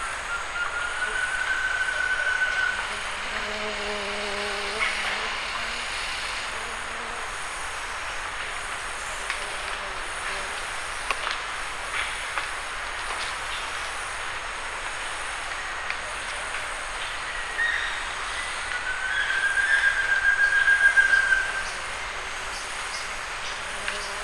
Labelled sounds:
Buff-throated Woodcreeper (Xiphorhynchus guttatus)
- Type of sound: song